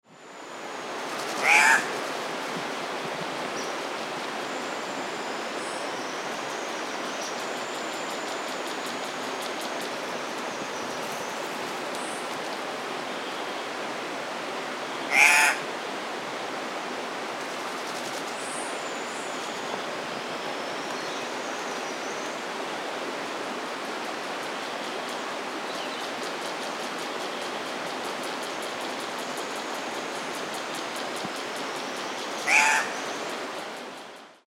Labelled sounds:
Andean Cock-of-the-rock (Rupicola peruvianus)
- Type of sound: call
- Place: Río Blanco (Parte Alta), Cordillera del Cóndor, Ecuador
- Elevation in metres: 2100
- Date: 2017-09-06 07:30